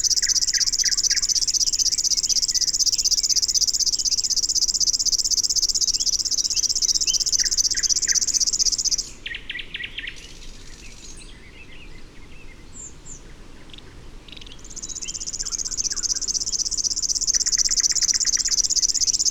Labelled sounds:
River Warbler (Locustella fluviatilis)
- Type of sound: song